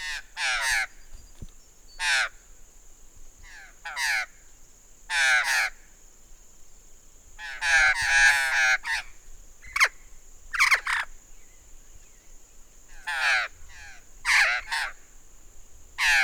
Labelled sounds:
Australian Magpie (Gymnorhina tibicen)